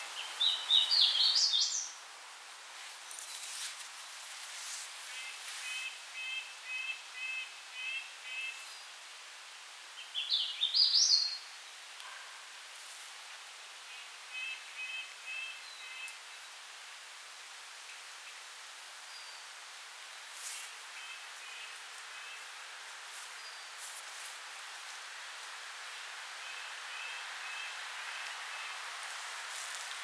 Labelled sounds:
Hooded Warbler (Setophaga citrina)
- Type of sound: song, alternate song
- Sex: male
- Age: adult
- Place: Fort Collins, Larimer County, Colorado, United States
- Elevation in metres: 1600
- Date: 2020-06-12 11:00
- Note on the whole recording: A vagrant at this location and date. This bird appeared at this location yesterday (6/11/2020). It typically sings typical song early in the morning, and then at midday, sings this alternate song